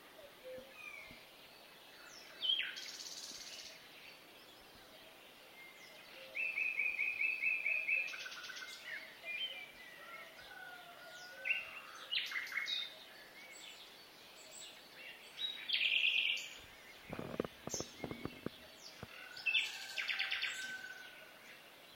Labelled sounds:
Common Nightingale (Luscinia megarhynchos)
- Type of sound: song